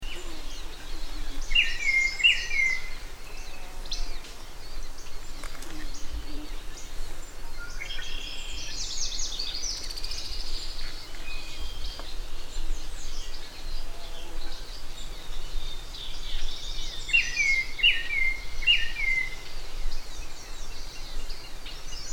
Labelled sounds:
Baltimore Oriole (Icterus galbula)
- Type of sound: call, song
- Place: 3 km south of Fishing Lake, SK, Canada
- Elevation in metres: 3
- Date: 2013-06-21 14:56